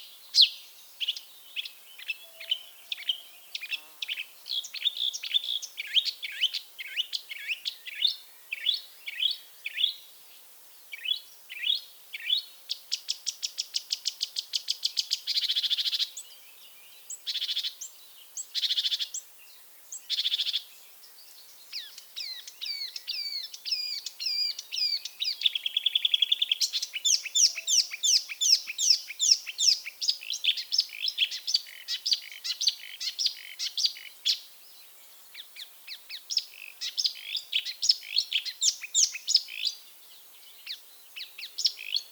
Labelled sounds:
Marsh Warbler (Acrocephalus palustris)